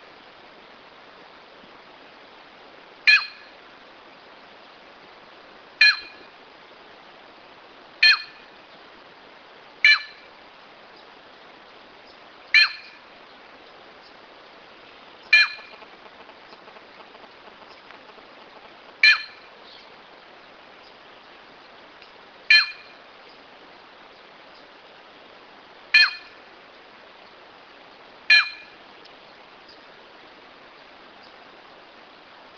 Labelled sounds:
White-naped Jay (Cyanocorax cyanopogon)
- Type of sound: song